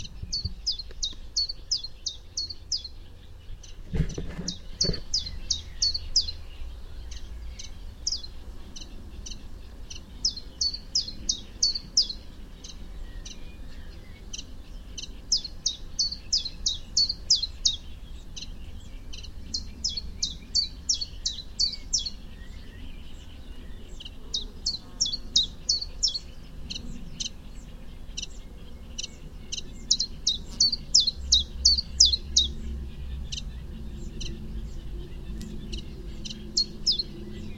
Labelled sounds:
Common Chiffchaff (Phylloscopus collybita)
- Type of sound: song
- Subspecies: collybita
- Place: Frossay, Loire-Atlantique, Pays de la Loire, France
- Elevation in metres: 0
- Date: 2017-06-04 10:00